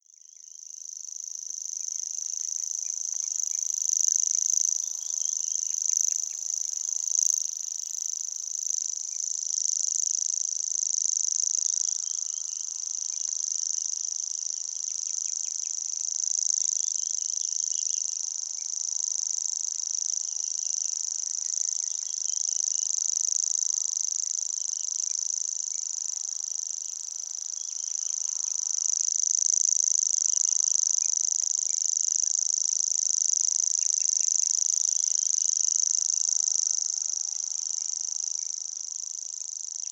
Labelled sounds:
Common Grasshopper Warbler (Locustella naevia)
- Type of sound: song
- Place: Brattby, Umeå Municipality, Västerbottens län, Sweden
- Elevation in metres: 90
- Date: 2021-06-10 23:17